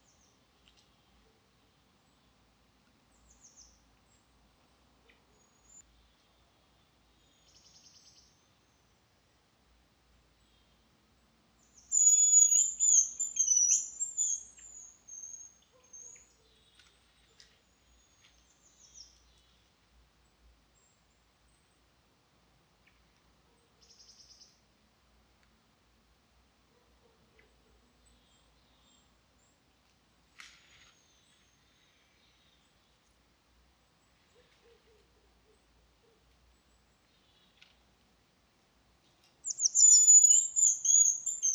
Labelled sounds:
Hazel Grouse (Tetrastes bonasia)